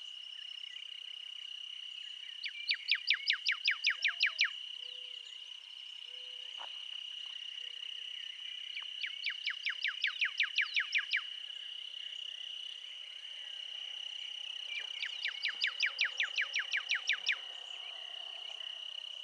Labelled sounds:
Pyrrhuloxia (Cardinalis sinuatus)
- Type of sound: song